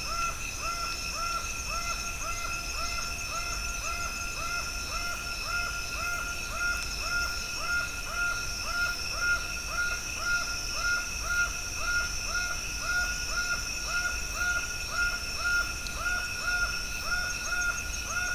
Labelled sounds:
Laughing Falcon (Herpetotheres cachinnans)
- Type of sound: song